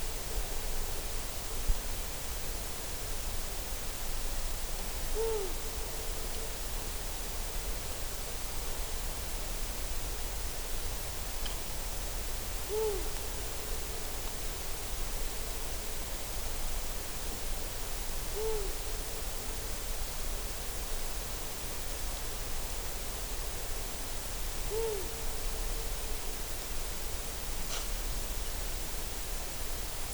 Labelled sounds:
Long-eared Owl (Asio otus)